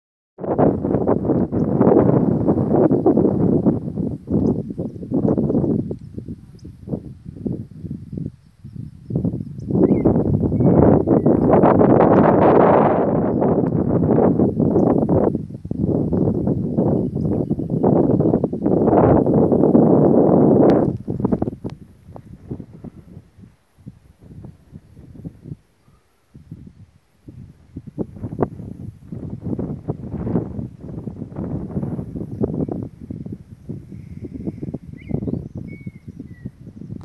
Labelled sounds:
Red-winged Tinamou (Rhynchotus rufescens)
- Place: Campo Andino, La Capital, Santa Fe, Argentina
- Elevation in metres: 20
- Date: 2018-12-09 12:30